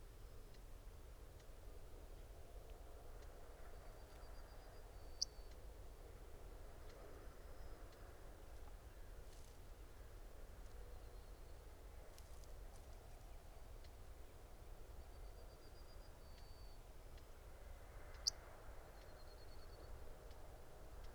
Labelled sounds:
Corn Bunting (Emberiza calandra)
- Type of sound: call